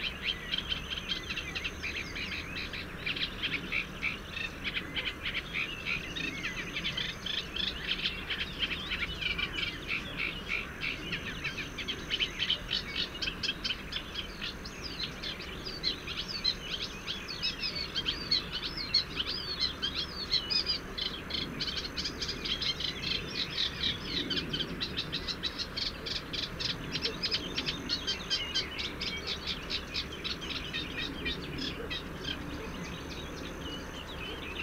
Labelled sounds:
Eurasian Reed Warbler (Acrocephalus scirpaceus)
- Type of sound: song